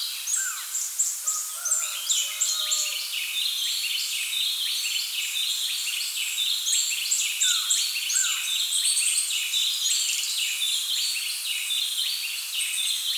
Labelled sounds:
Azure-crowned Hummingbird (Saucerottia cyanocephala)
- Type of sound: song